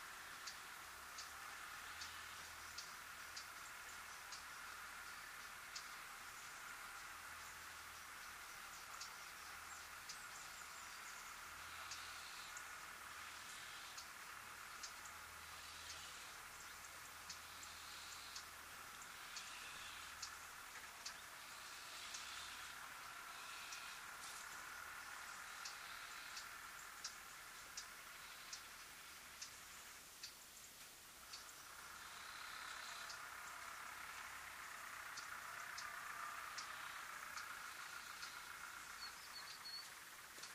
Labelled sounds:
Eurasian Blackcap (Sylvia atricapilla)
- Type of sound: call